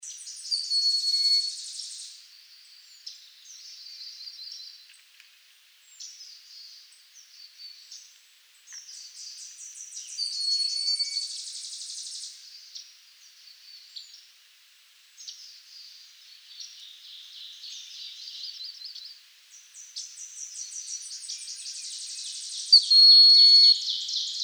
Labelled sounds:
Broad-winged Hawk (Buteo platypterus)
- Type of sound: call
- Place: Beatton Provincial Park, British Columbia, Canada
- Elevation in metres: 700
- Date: 2014-06-18 05:47
- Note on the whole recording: calling from medium height inside boreal forest; moved around some; 1st recording of this individual